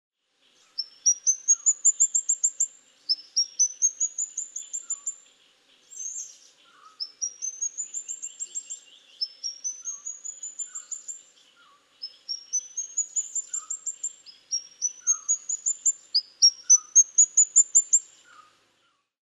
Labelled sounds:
Legge's Flowerpecker (Dicaeum vincens)
- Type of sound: song
- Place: Kudawa area, Sri Lanka
- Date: 2016-03-31 11:00